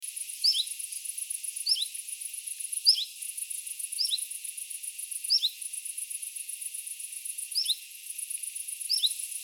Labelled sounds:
Common Chiffchaff (Phylloscopus collybita)
- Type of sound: call
- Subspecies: abietinus
- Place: Örskär, Uppland, Sweden
- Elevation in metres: 50
- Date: 2009-09-20 19:00
- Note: Sweeo-calling bird